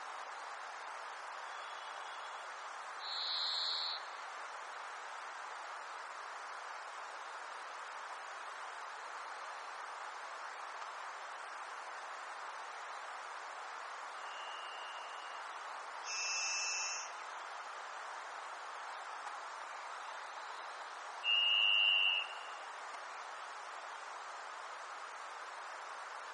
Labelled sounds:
Varied Thrush (Ixoreus naevius)
- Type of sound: song